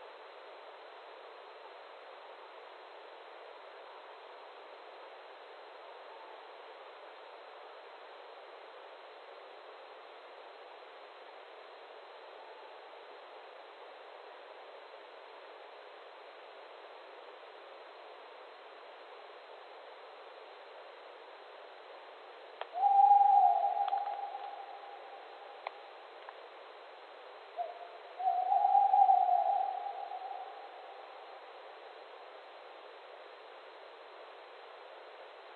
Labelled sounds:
Tawny Owl (Strix aluco)
- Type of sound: song